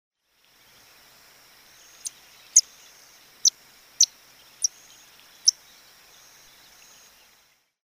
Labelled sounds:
White-rumped Sandpiper (Calidris fuscicollis)
- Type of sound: call, flight call
- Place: Merritt Island NWR, Pumphouse Road, Brevard County, Florida, United States
- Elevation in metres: 0
- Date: 2018-05-12 07:16